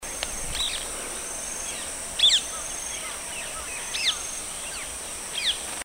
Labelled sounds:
Rose-ringed Parakeet (Psittacula krameri)
- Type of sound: flight call
- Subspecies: borealis
- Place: Panbari Forest, Golaghat, Assam, India
- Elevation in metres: 100
- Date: 2012-11-24 16:00
- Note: Single bird in flight over the tea estate